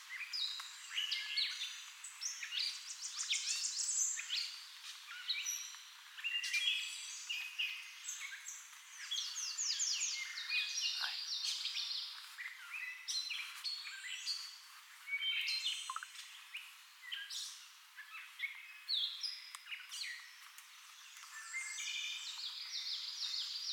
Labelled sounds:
Black-and-white Warbler (Mniotilta varia)
- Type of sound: song
- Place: Hopewell Township, Mercer County, New Jersey, United States
- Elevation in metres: 40
- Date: 2022-05-27 08:30